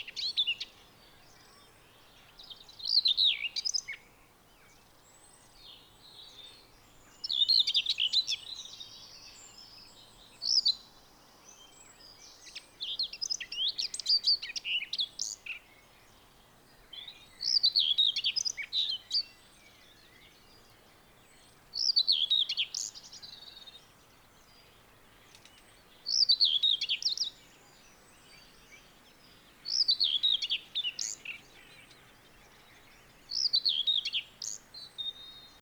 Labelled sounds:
Common Whitethroat (Curruca communis)